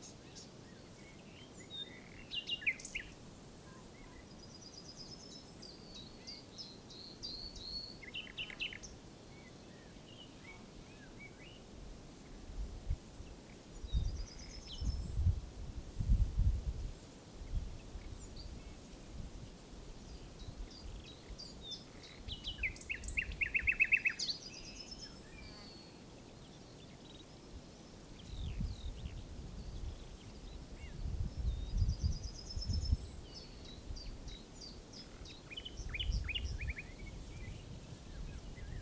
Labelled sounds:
Common Nightingale (Luscinia megarhynchos)